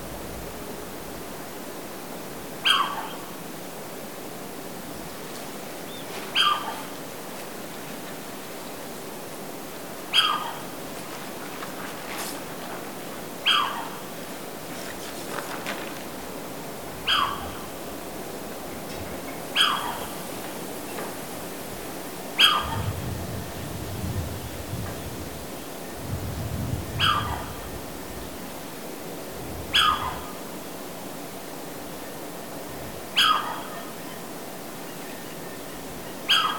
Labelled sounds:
Little Owl (Athene noctua)
- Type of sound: call